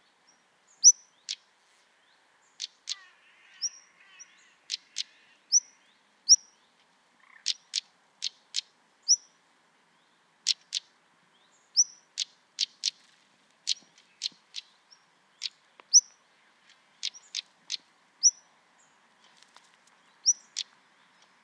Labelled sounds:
European Stonechat (Saxicola rubicola)